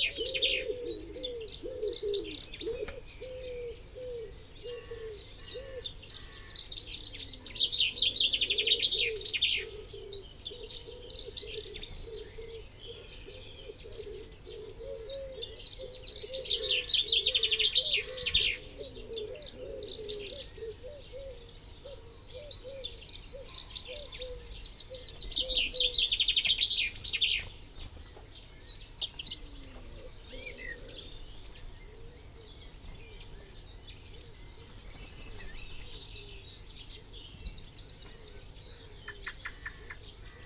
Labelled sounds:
Common Chaffinch (Fringilla coelebs)
- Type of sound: song